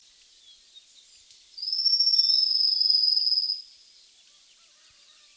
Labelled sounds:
Rufous-headed Pygmy Tyrant (Pseudotriccus ruficeps)
- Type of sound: song
- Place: Carpish Tunnel, Huánuco, Peru
- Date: 2008-07-31 08:00
- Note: ID certainty 100%. (Archiv. tape 534 side A track 65 seq. A)